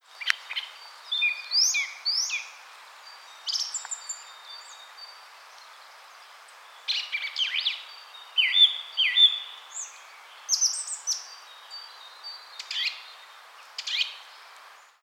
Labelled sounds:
Song Thrush (Turdus philomelos)
- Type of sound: song
- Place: Groß-Gerau (near Riedstadt), Darmstadt, Hessen, Germany
- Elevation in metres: 90
- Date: 2020-03-08 12:30